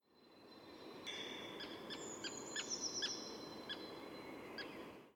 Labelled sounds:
Common Tern (Sterna hirundo)
- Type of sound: flight call
- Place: Stockholm, Stockholm Municipality, Stockholms län, Sweden
- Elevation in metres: 40
- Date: 2020-05-16 04:00
- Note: Recorded over Stockholm City